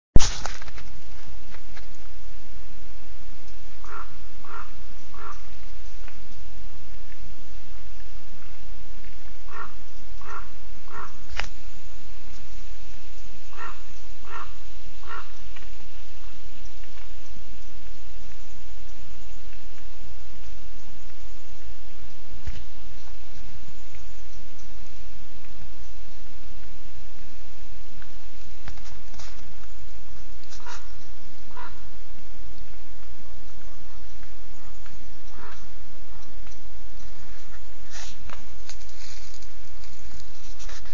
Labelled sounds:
Northern Raven (Corvus corax)
- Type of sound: call
- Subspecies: corax
- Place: Toky, Pidvolochys'kyi district, Ternopil's'ka oblast, Ukraine
- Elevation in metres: 20
- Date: 2013-08-10 19:28